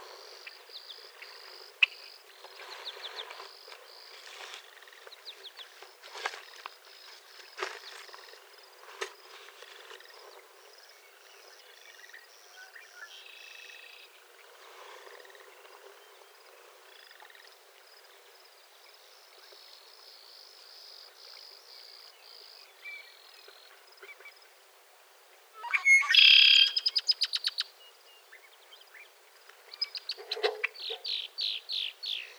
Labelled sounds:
Red-winged Blackbird (Agelaius phoeniceus)